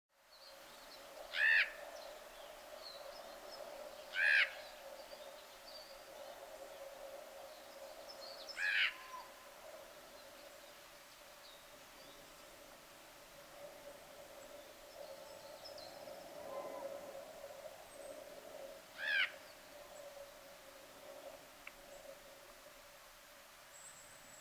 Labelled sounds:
Eurasian Jay (Garrulus glandarius)